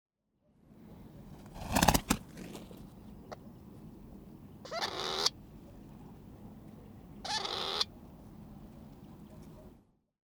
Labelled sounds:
Grey Partridge (Perdix perdix)
- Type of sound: call, flight call
- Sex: male
- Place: Biebrza and Narew Valley, Poland
- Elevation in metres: 110
- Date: 2020-05-10 19:00